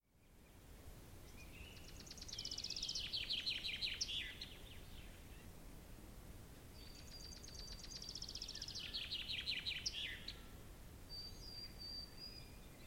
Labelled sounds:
Common Chaffinch (Fringilla coelebs)
- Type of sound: song
- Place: Sala, Västmanlands län, Sweden
- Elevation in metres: 100
- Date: 2017-04-19 08:00
- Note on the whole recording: I was interested that the Chaffinches I heard singing in southern Sweden in mid April had a longer, 'burry' opening to their song than I have heard from Chaffinches in Ireland and Britain. Also, at the end of some song bursts (such as the first two on this clip), the singer finishes its phrase with a 'chik' note that is reminiscent of Great Spotted Woodpecker. Perhaps both the aforementioned characteristics are typical of 'European' (or 'Scandinavian') Chaffinches?